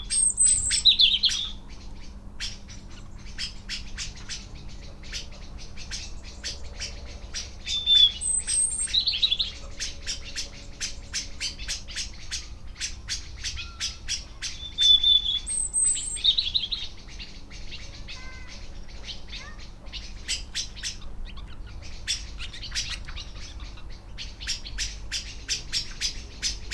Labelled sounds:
Common Blackbird (Turdus merula)